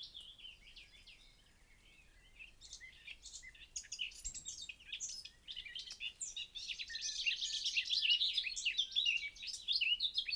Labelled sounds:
Eurasian Blackcap (Sylvia atricapilla)
- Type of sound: song